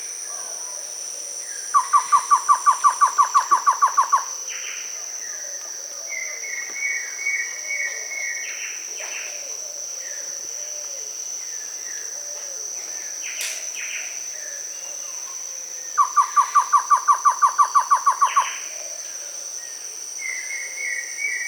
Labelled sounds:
Cocha Antshrike (Thamnophilus praecox)
- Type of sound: song
- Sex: male
- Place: Sani Lodge, Sucumbíos, Ecuador
- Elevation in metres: 240
- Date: 2019-05-10 08:00